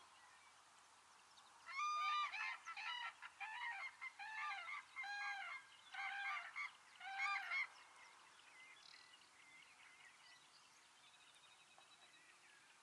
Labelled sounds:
Common Crane (Grus grus)
- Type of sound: duet
- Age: adult
- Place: Lawki Swamp, Biebrza NP, Gm. Trzcianne, moniecki, podlaskie, Poland
- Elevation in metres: 100
- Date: 2020-06-17 6:30